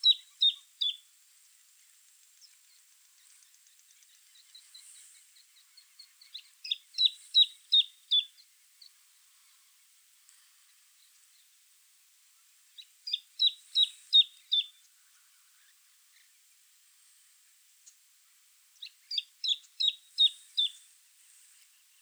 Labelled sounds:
Freckle-breasted Thornbird (Phacellodomus striaticollis)
- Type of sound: song